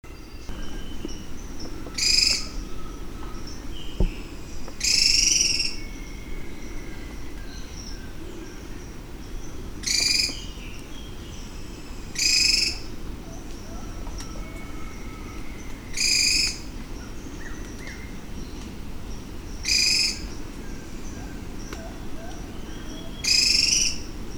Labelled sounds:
Drab-breasted Bamboo Tyrant (Hemitriccus diops)
- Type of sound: song
- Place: Boa Nova, BA - wet forest, Brazil
- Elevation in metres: 700
- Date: 2002-07-24 06:36